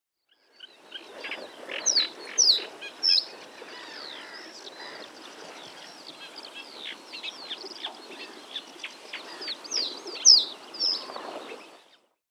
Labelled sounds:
Common Reed Bunting (Emberiza schoeniclus)
- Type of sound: song
- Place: Maldon District, Essex, England, United Kingdom
- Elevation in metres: 0
- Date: 2022-05-09 11:00